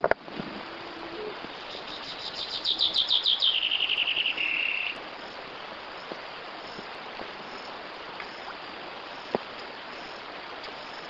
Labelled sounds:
Cone-billed Tanager (Conothraupis mesoleuca)
- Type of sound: song
- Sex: male
- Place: Upper Juruena river (right margin), state of Mato Grosso, Brazil
- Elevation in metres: 400
- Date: 2008-11-18 07:30
- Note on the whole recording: Bird recorded in Juruena river flooded forest, from a boat